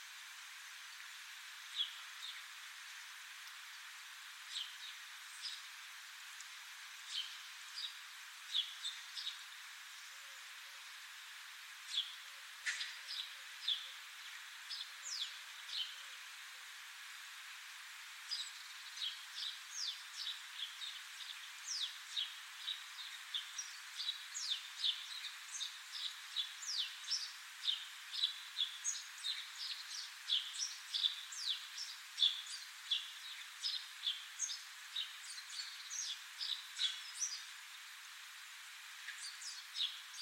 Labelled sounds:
House Sparrow (Passer domesticus)
- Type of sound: call